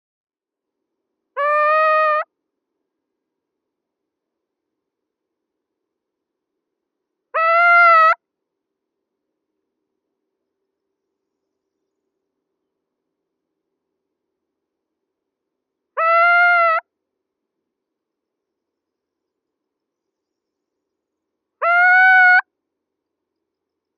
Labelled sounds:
Little Owl (Athene noctua)
- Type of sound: alarm call, song
- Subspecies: noctua
- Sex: male
- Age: adult
- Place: Gmina Łęczyca (near Łęczyca), łęczycki, województwo łódzkie, Poland
- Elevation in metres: 100
- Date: 2020-07-06 22:00
- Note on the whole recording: Territorial call of male